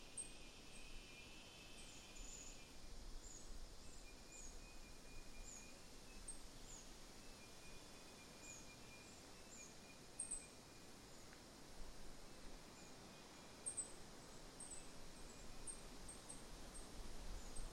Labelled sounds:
Blue-faced Parrotfinch (Erythrura trichroa)
- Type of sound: call
- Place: Mount Carbine, Mareeba Shire, Queensland, Australia
- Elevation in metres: 1000
- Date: 2020-03-03 10:30
- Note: No modification. Same small flock as in XC620230